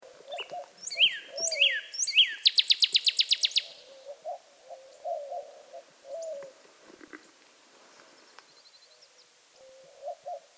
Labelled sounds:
Northern Cardinal (Cardinalis cardinalis)
- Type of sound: song
- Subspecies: superbus
- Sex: male
- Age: adult
- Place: Vekol Wash, Sonoran Desert N.M., Arizona, United States
- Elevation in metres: 600
- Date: 2021-05-23 05:35